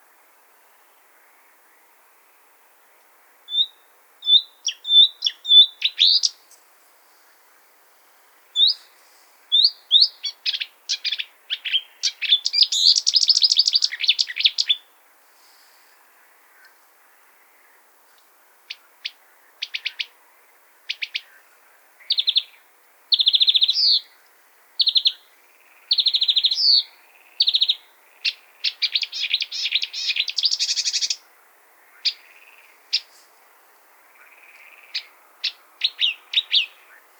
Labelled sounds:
Marsh Warbler (Acrocephalus palustris)